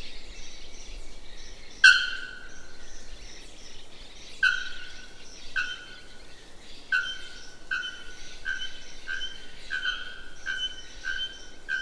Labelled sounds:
Bare-throated Bellbird (Procnias nudicollis)
- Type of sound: song